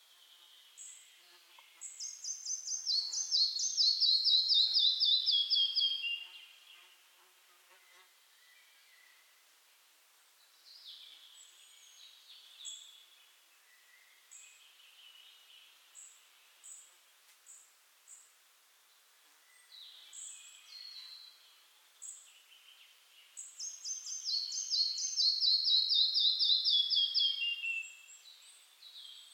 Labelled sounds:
Red-breasted Flycatcher (Ficedula parva)
- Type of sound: song